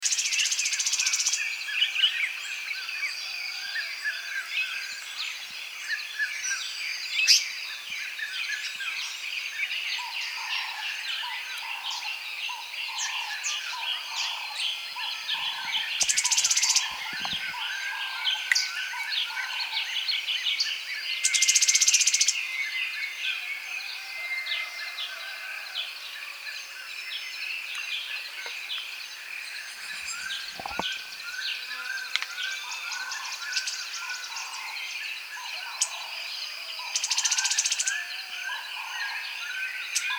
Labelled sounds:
Blue Waxbill (Uraeginthus angolensis)
- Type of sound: call, (trills)
- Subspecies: niassensis
- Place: Malawi - Vwaza Marsh NP, north entrance, nr Rumphi, Northern Region, Malawi
- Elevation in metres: 1200
- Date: 2015-11-30 06:17